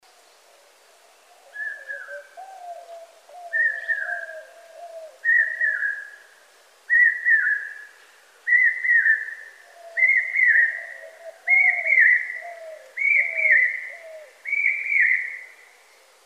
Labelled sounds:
Common Hawk-Cuckoo (Hierococcyx varius)
- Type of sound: song
- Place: Chitwan National Park, Nepal
- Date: 2005-03-13